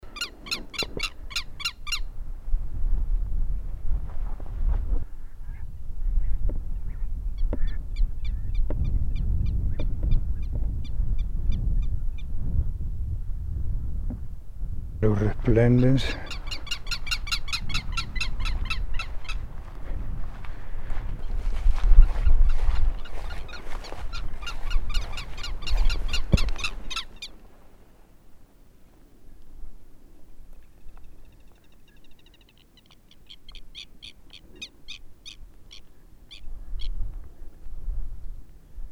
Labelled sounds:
Andean Lapwing (Vanellus resplendens)
- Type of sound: call
- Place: Laguna Runtuyoc, Jujuy, Argentina
- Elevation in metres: 3500
- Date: 2012-02-12 10:00